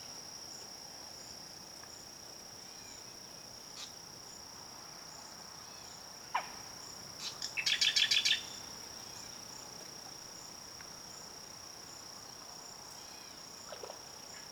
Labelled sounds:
Marsh Wren (Cistothorus palustris)
- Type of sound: call
- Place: Lake Villa Township (near Lake Villa), Lake County, Illinois, United States
- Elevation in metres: 240
- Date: 2019-08-04 06:30